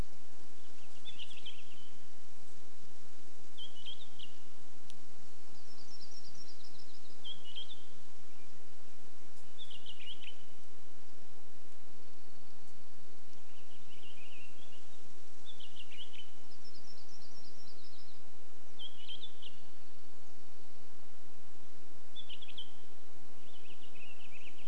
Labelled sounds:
Pine Grosbeak (Pinicola enucleator)
- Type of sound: song
- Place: Canyon, Yukon, Canada
- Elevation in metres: 750
- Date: 2021-06-29 08:45